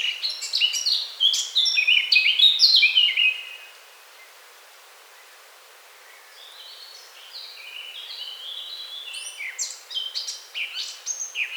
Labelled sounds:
Eurasian Blackcap (Sylvia atricapilla)
- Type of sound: song